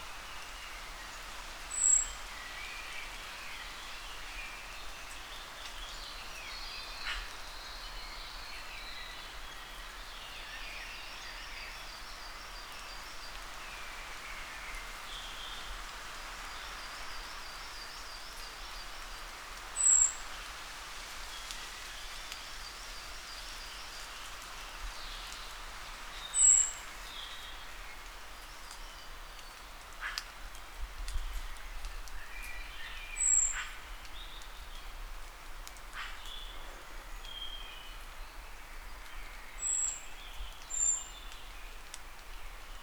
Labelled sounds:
Eurasian Treecreeper (Certhia familiaris)